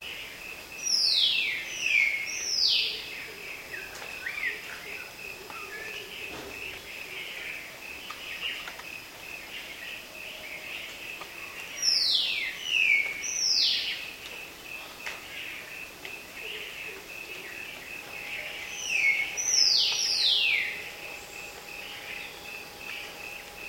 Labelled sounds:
Southern Hill Myna (Gracula indica)
- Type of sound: song
- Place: Sirimalwatta, Kandy, Central Province, Sri Lanka
- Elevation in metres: 460
- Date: 2013-12-02 06:00